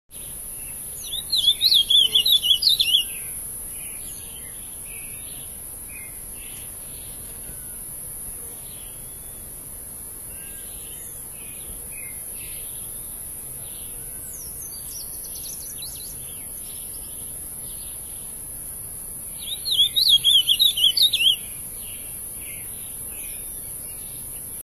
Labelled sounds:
Ultramarine Grosbeak (Cyanoloxia brissonii)
- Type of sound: song
- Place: Alrededores Paso Centurión, Cerro Largo, Brazil
- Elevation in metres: 70
- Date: 2014-12-05 12:00